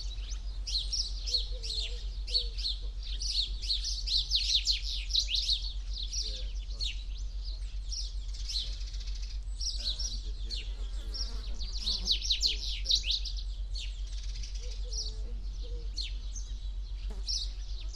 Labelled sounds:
House Bunting (Emberiza sahari)
- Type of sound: song